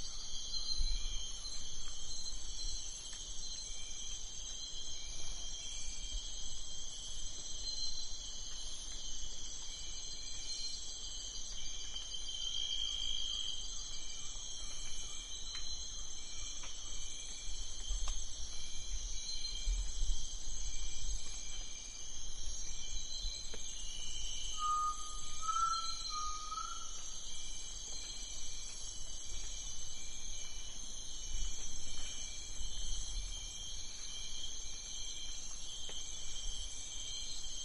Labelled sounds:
Undulated Tinamou (Crypturellus undulatus)
- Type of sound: song